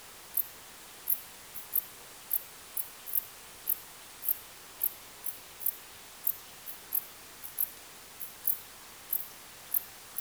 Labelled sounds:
Dark Bush-cricket (Pholidoptera griseoaptera)